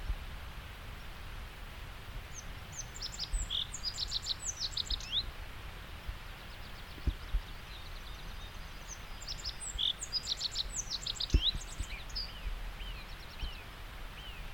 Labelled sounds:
Rock Bunting (Emberiza cia)
- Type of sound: song